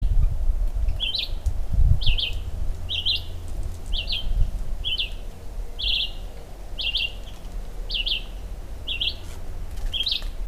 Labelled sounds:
Chivi Vireo (Vireo chivi)
- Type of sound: call, song
- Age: adult
- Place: Aracati, Ceará, Brazil
- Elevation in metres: 60
- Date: 2018-03-03 10:21